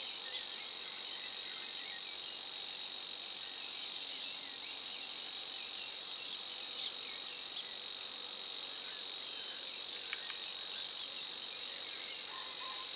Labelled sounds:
Savi's Warbler (Locustella luscinioides)
- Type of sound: alarm call, call, flight call, nocturnal flight call, song
- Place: Gif-sur-Yvette, Essonne, Île-de-France, France
- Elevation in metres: 70
- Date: 2020-05-29 04:00